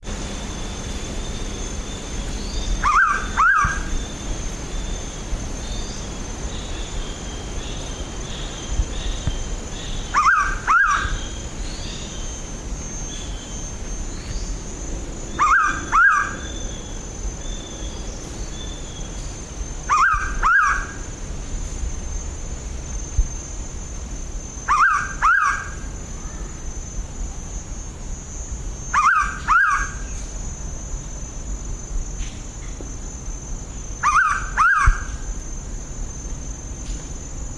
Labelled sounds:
Mangrove Pitta (Pitta megarhyncha)
- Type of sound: song
- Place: Krabi, Thailand
- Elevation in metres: 1
- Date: 2011-03-14